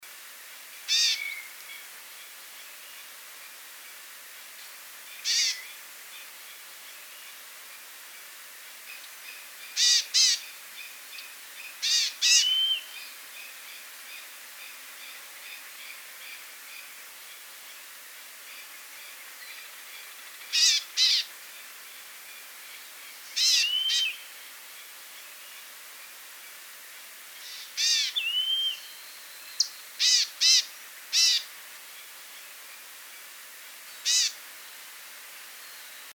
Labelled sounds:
Eastern Violet-backed Sunbird (Anthreptes orientalis)
- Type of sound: call
- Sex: male
- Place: Lake Bogoria western shore, Baringo County, Kenya
- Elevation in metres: 1000
- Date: 2018-11-19 09:38